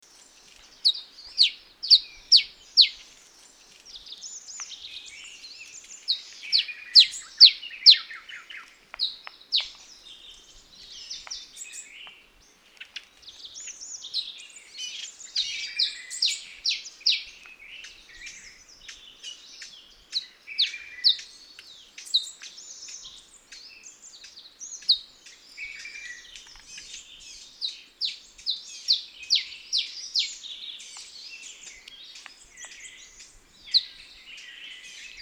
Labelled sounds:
Tacazze Sunbird (Nectarinia tacazze)
- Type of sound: call
- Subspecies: tacazze
- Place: Harenna Forest, Ethiopia
- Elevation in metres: 2100
- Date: 2015-01-03 07:45
- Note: calls from a male bird perched fairly high in a tall tree in brushy secondary forest along a road